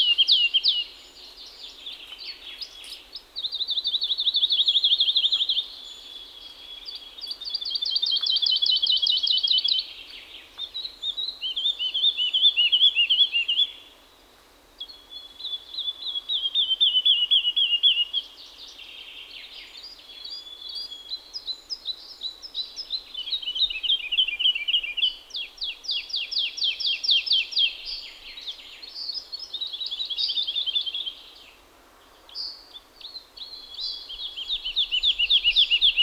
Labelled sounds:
Woodlark (Lullula arborea)
- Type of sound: song